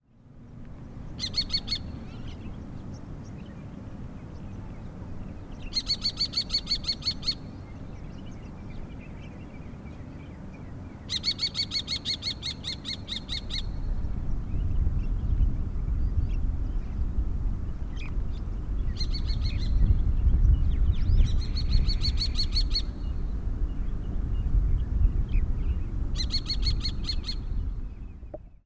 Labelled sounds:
Common Kestrel (Falco tinnunculus)
- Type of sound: flight call
- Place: Lulu Island, Abu Dhabi, United Arab Emirates
- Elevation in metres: 0
- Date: 2021-11-06 08:00